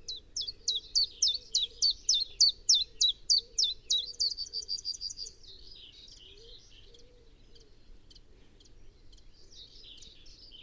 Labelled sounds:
Common Chiffchaff (Phylloscopus collybita)
- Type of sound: call